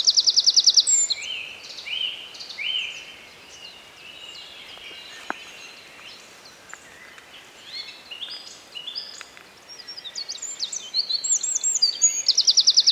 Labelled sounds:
Eurasian Wren (Troglodytes troglodytes)
- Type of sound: song